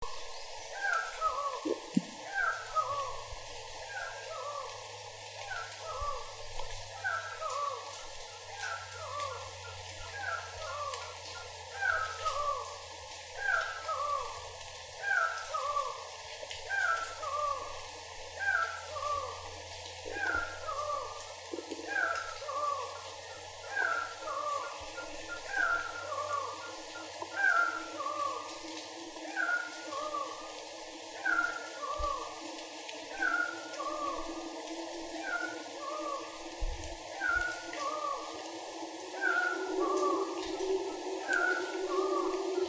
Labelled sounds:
Laughing Falcon (Herpetotheres cachinnans)
- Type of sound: song
- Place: Monte Alegre, Telêmaco Borba, Paraná, Brazil
- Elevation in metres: 850
- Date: 2013-07-11 07:00